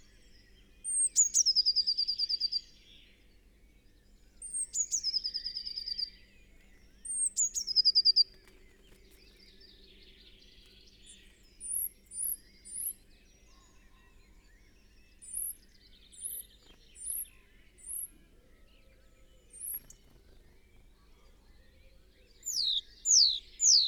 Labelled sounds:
Eurasian Blue Tit (Cyanistes caeruleus)
- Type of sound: song